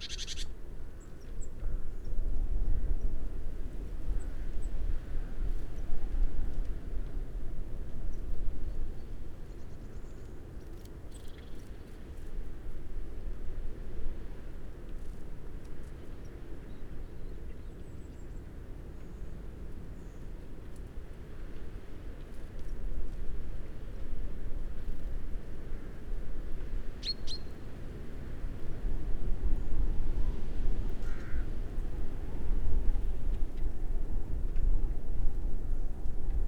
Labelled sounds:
Great Tit (Parus major)
- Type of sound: call